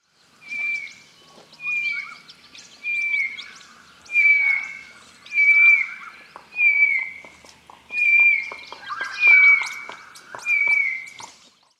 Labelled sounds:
Crested Shriketit (Falcunculus frontatus)
- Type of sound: song
- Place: Capertee National Park, NSW, Australia
- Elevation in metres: 440
- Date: 2015-08-21 09:00